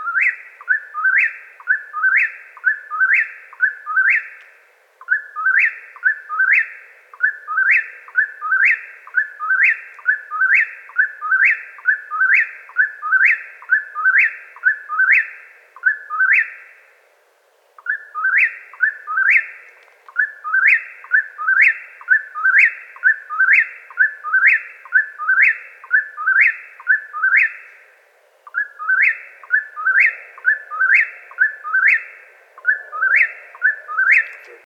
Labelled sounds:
Eastern Whip-poor-will (Antrostomus vociferus)
- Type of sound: song